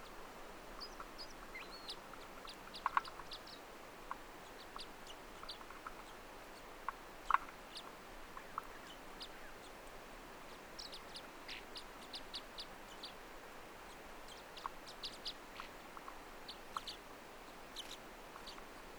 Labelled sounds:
Red Crossbill (Loxia curvirostra)
- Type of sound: call